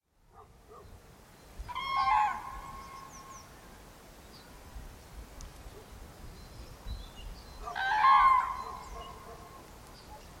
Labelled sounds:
Common Crane (Grus grus)
- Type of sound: call, song
- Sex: female, male
- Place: Gmina Krośnice (near Lędzina), milicki, Lower Silesian Voivodeship, Poland
- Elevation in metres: 130
- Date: 2014-04-06 15:00
- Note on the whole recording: Reduced noise, intervals between vocalizations not shortened; Habitat: grassland